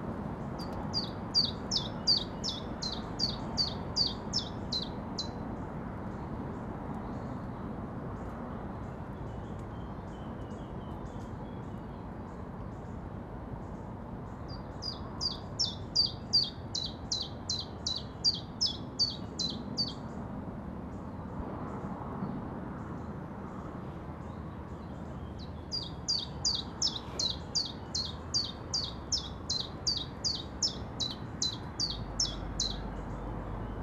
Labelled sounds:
Common Chiffchaff (Phylloscopus collybita)
- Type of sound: song
- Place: Mykolaiv, Mykolaivs'kyi district, Lviv Oblast, Ukraine
- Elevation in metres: 340
- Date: 2023-07-02 10:30